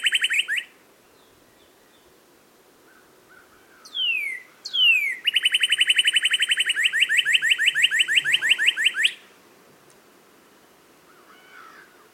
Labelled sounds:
Northern Cardinal (Cardinalis cardinalis)
- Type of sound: song